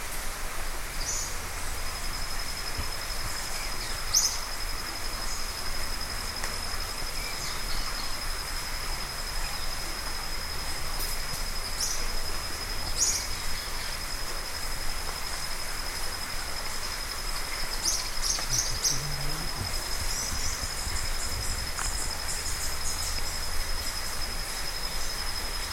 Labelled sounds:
Sao Paulo Tyrannulet (Phylloscartes paulista)
- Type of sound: song
- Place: Ubatuba, São Paulo, Brazil
- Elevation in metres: 20
- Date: 2014-05-21 09:00